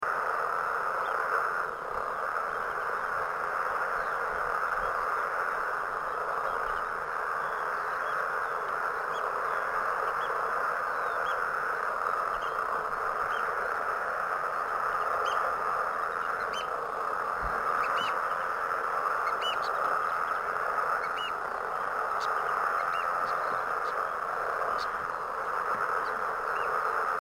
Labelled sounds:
Pied Oystercatcher (Haematopus longirostris)
- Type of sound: flight call
- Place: Point Wilson, Victoria, Australia
- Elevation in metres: 10
- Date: 2015-11-14 11:00